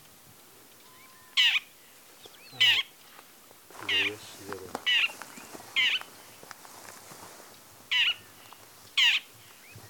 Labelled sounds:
Isabelline Shrike (Lanius isabellinus)
- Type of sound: call, subsong
- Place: Lamaiin Hiid, Saikhan-Ovoo, Dundgovi, Mongolia
- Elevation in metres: 1300
- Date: 2023-05-26 10:00